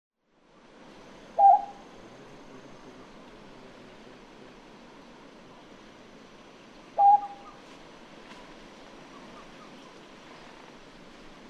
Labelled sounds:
Rufous-headed Ground Roller (Atelornis crossleyi)
- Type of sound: song
- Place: Ranomafana National Park, Fianarantsoa, Madagascar
- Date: 2012-10-21 12:00